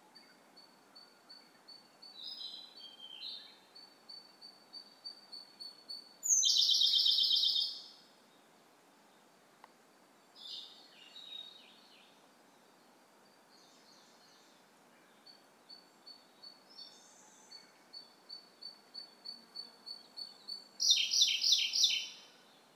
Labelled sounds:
Siberian Blue Robin (Larvivora cyane)
- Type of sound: song